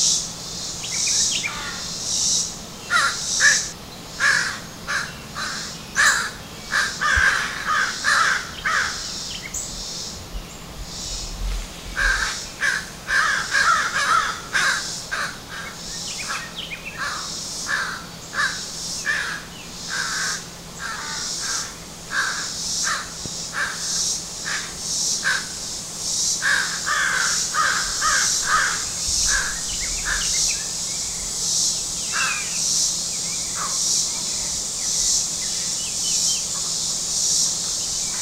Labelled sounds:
American Crow (Corvus brachyrhynchos)
- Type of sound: call